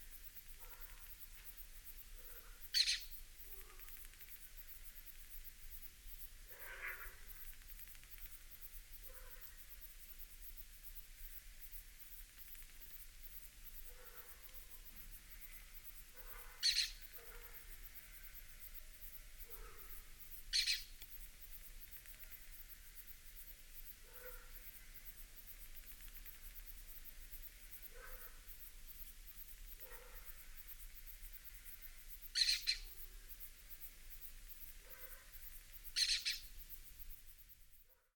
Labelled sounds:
Lesser Kestrel (Falco naumanni)
- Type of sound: call